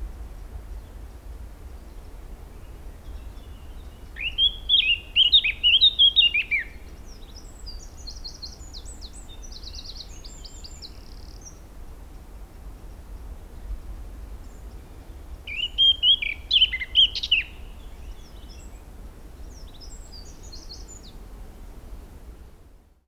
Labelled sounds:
Eurasian Blackcap (Sylvia atricapilla)